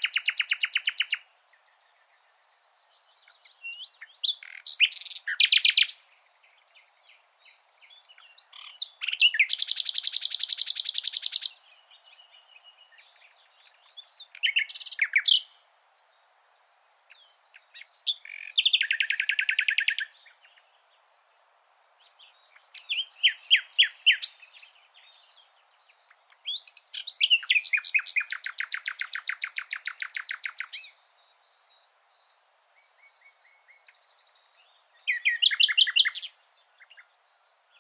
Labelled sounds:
Common Nightingale (Luscinia megarhynchos)
- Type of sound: song